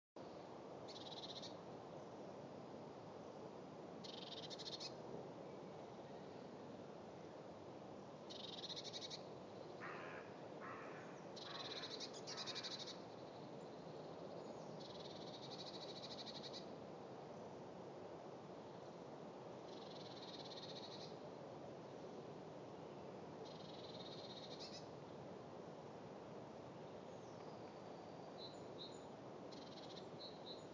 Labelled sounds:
Eurasian Blue Tit (Cyanistes caeruleus)
- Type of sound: call
- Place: Peterborough, Peterborough, England, United Kingdom
- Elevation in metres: 60
- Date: 2019-01-28 09:41
- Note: Unmodified recording of two birds calling from woodland hedgerow